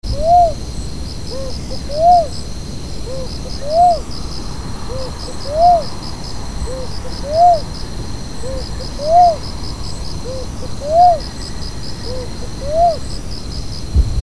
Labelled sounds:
Philippine Cuckoo-Dove (Macropygia tenuirostris)
- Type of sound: call
- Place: Sabah (near Keningau), Bahagian Pedalaman, Sabah, Malaysia
- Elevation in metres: 1100
- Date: 2017-05-21 07:30
- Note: Gear Used: Zoom H5 Recorder Zoom Stereo Shot Gun Microphon SSH-6